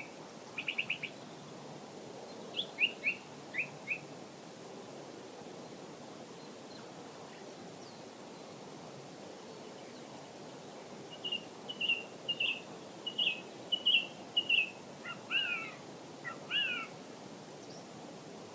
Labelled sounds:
Song Thrush (Turdus philomelos)
- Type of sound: song